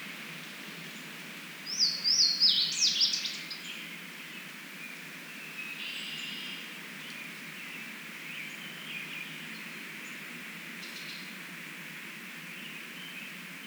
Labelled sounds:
Louisiana Waterthrush (Parkesia motacilla)